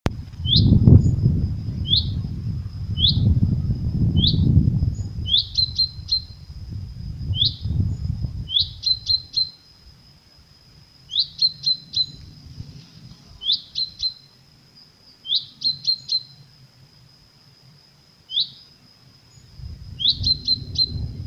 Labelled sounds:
Common Chaffinch (Fringilla coelebs)
- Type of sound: call
- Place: Soto del Real - Reserva de la biosfera Cuencas altas de los ríos Manzanares, Lozoya y Guadarrama, Spain
- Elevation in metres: 1000
- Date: 2019-04-16 12:31
- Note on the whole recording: Robledal con sotobosque y pastos junto a río de montaña.Día soleado con 17º. Grabación integra